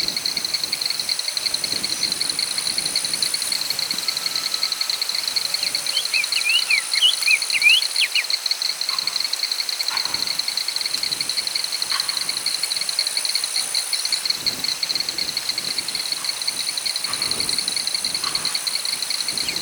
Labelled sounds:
Black-faced Tanager (Schistochlamys melanopis)
- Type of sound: song